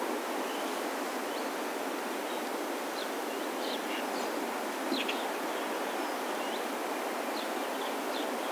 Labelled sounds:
Willow Warbler (Phylloscopus trochilus)
- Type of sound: call
- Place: Salinas da Ribeira do Almargem, Tavira, Faro, Portugal
- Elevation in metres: 0
- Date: 2021-09-01 08:47
- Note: Zoom H1n - Built-in microphones Audacity (High-pass filter 250Hz/48dB, sound normalized to -3dB)